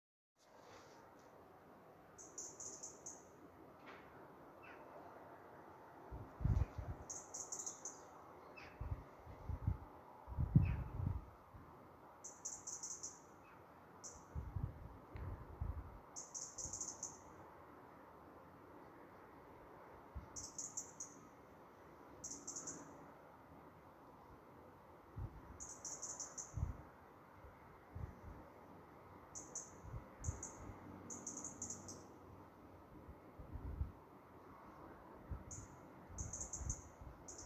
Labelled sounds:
European Robin (Erithacus rubecula)
- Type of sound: call
- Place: Sanary-sur-Mer, Var, Provence-Alpes-Côte d'Azur, France
- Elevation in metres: 10
- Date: 2020-11-09 15:30